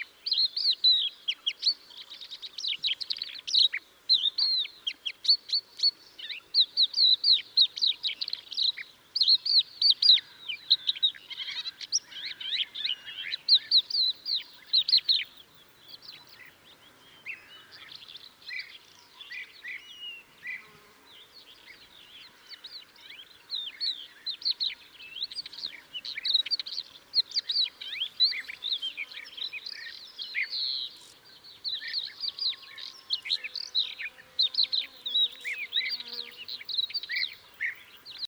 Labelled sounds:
Crested Lark (Galerida cristata)
- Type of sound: song